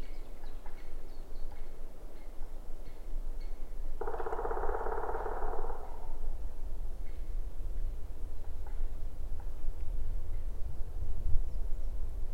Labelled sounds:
Black Woodpecker (Dryocopus martius)